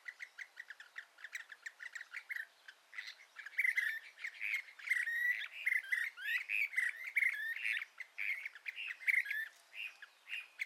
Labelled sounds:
Brown-crested Flycatcher (Myiarchus tyrannulus)
- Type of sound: call